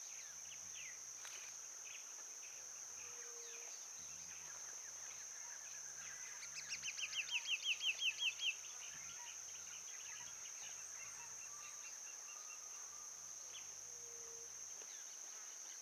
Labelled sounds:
Green-backed Becard (Pachyramphus viridis)